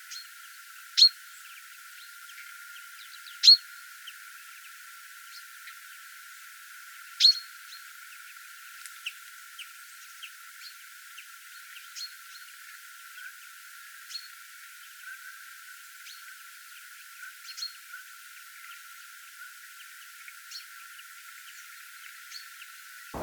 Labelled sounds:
Common Chaffinch (Fringilla coelebs)